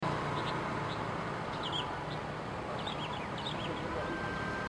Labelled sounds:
Sooty-headed Bulbul (Pycnonotus aurigaster)
- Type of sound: call
- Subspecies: dolichurus
- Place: Hoi An, Quang Nam Province, Vietnam
- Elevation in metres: 0
- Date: 2016-01-16 09:00
- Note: A bird calling from trees behind sand-dunes